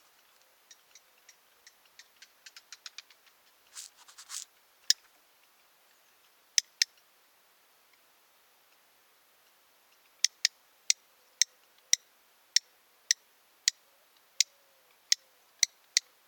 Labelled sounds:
Black Redstart (Phoenicurus ochruros)
- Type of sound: call
- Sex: male
- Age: adult
- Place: Valle del Guadiato (near Villaviciosa de Córdoba), Córdoba, Andalucía, Spain
- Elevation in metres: 320
- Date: 2023-12-21
- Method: in the hand